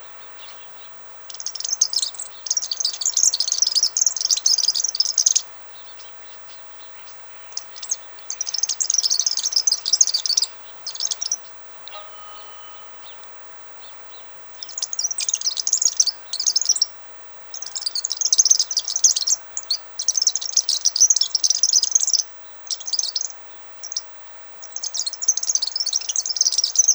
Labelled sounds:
Common Grasshopper Warbler (Locustella naevia)
- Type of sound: song